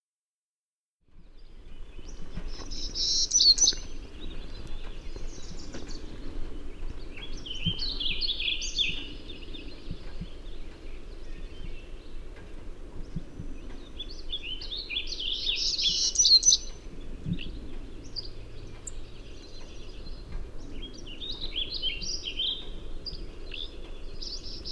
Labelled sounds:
Townsend's Warbler (Setophaga townsendi)
- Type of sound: song
- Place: Fraser-Fort George C, Fraser-Fort George, British Columbia, Canada
- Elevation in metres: 900
- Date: 2018-05-12 09:30